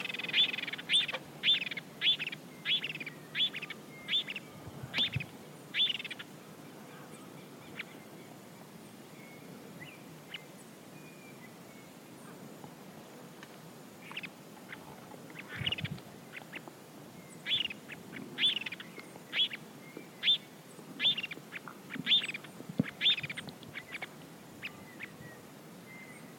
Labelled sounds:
Sharp-tailed Grass Tyrant (Culicivora caudacuta)
- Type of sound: call, song
- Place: Exaltacion (near Agua Dulce), Yacuma, Departamento del Beni, Bolivia
- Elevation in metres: 160
- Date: 2021-09-29 06:52